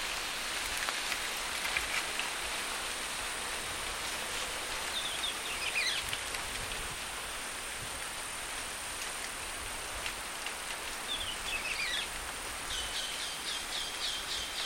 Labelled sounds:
Moluccan Cuckooshrike (Coracina atriceps)
- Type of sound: call